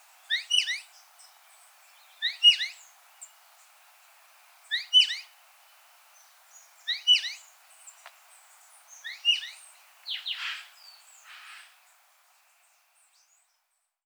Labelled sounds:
White-collared Jay (Cyanolyca viridicyanus)
- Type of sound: call
- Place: Cresta San Lorenzo, Amazonas, Peru
- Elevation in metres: 3100
- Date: 2023-03-09 11:00